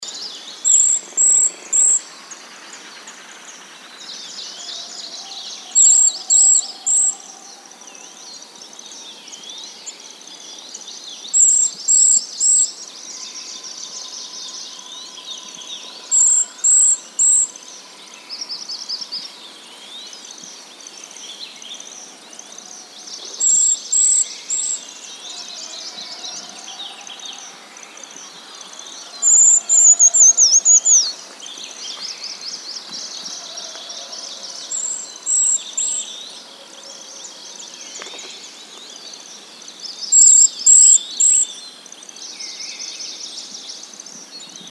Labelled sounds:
Hodgson's Treecreeper (Certhia hodgsoni)
- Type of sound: call, song
- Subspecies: khamensis
- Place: Wawu Shan (summit), Sichuan, China
- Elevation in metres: 2700
- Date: 2006-05-04 06:30